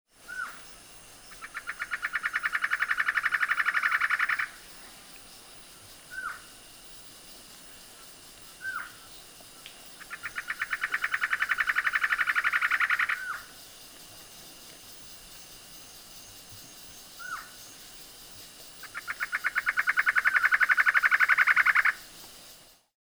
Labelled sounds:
Amazonian Antshrike (Thamnophilus amazonicus)
- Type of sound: call, song
- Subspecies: obscurus
- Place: Cristalino Jungle Lodge, MT, Brazil
- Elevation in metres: 200
- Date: 2011-08-16 14:00